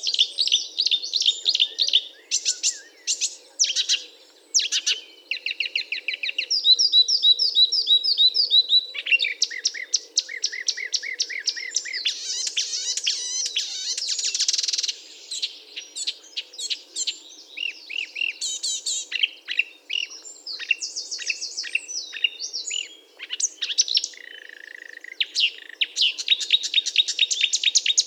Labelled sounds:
Marsh Warbler (Acrocephalus palustris)
- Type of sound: song